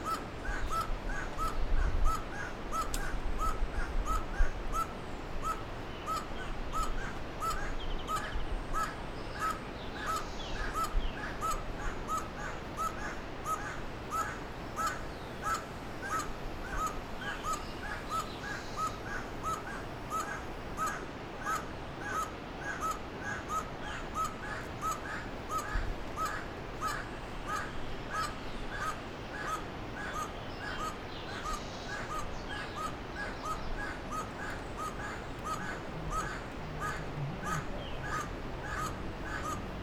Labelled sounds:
Crimson-rumped Toucanet (Aulacorhynchus haematopygus)
- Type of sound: duet